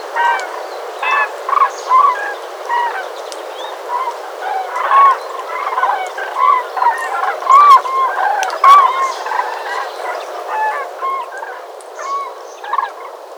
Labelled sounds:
Common Crane (Grus grus)
- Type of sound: flight call
- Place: Forêt de Fontainebleau (near Fontainebleau), Seine-et-Marne, Île-de-France, France
- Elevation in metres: 150
- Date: 2013-03-04 15:40